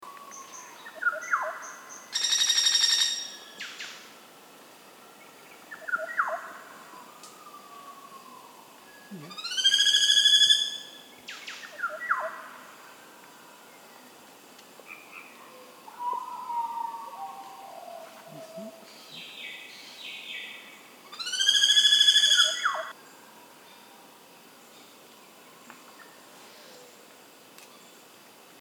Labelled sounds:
Spangled Drongo (Dicrurus bracteatus)
- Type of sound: song
- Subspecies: carbonarius
- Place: Varirata National Park, Central Province, Papua New Guinea
- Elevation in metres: 850
- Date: 2016-09-06 07:58